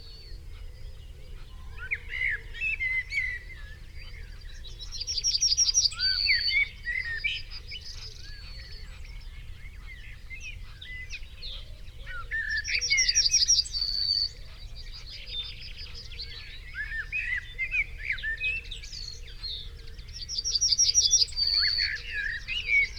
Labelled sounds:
Yellowhammer (Emberiza citrinella)
- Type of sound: song